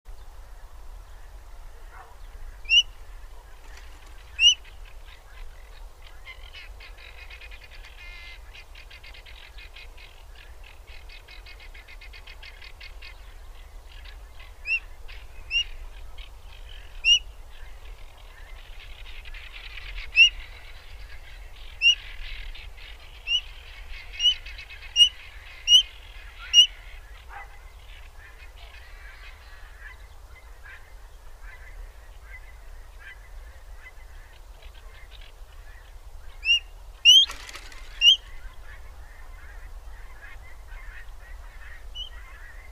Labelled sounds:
Black-winged Kite (Elanus caeruleus)
- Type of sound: call, flight call
- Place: espartinas, sevilla, andalucía, Spain
- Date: 2017-01-20